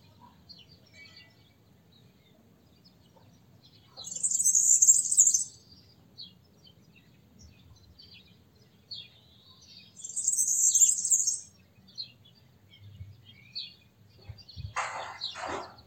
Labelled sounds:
European Serin (Serinus serinus)
- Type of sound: song